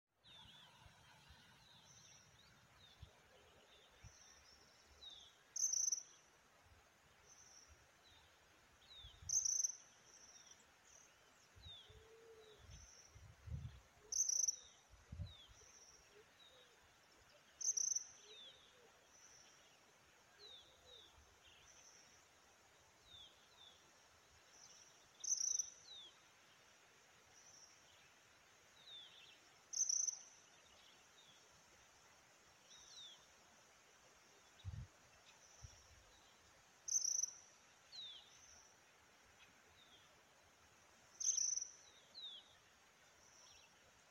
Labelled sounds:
Tropical Kingbird (Tyrannus melancholicus)
- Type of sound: song
- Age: adult
- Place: Colón, Departamento Colón, Entre Ríos, Argentina
- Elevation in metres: 10
- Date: 2021-12-16 18:00